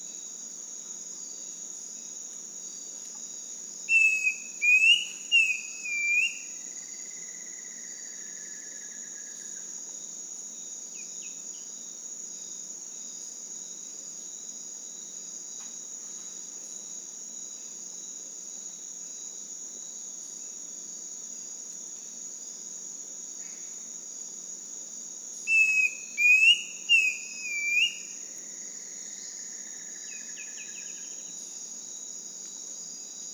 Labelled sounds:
Brown-winged Schiffornis (Schiffornis turdina)
- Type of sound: song
- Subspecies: turdina
- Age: adult
- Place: RPPN Estação Veracel, Santa Cruz Cabrália, State of Bahia, Brazil
- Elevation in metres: 90
- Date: 2023-09-18 17:25